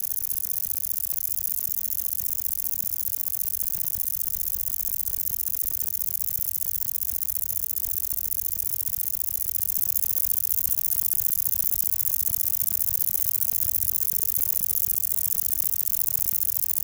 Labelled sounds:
Long-winged Conehead (Conocephalus fuscus)